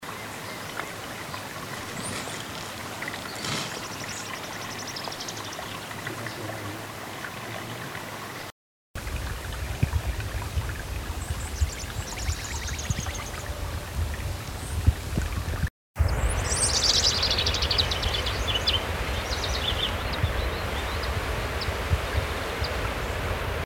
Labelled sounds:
White-winged Brushfinch (Atlapetes leucopterus)
- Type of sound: duet
- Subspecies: paynteri
- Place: Zamora-Chinchipe: 1 km N Valladolid, Ecuador
- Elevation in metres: 1770
- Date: 2012-08-30 07:40